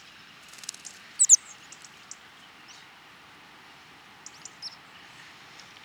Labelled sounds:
Buff-bellied Pipit (Anthus rubescens)
- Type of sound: flight call
- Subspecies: rubescens
- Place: Arrondissement de Quimper (near Île-de-Sein), Finistère, Bretagne, France
- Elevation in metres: 10
- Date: 2023-10-02 09:30